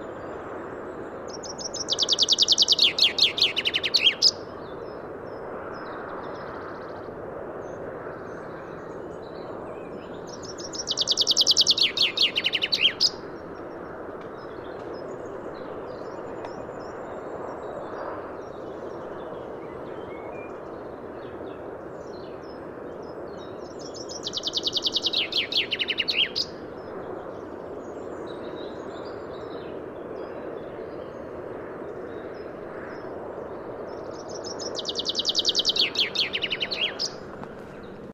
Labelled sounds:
Common Chaffinch (Fringilla coelebs)
- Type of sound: song